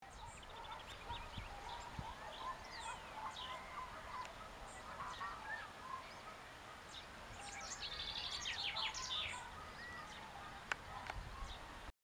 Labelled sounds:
Common Chaffinch (Fringilla coelebs)
- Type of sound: song
- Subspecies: coelebs
- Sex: male
- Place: Toky, Pidvolochys'kyi district, Ternopil's'ka oblast, Ukraine
- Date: 2017-05-20 09:59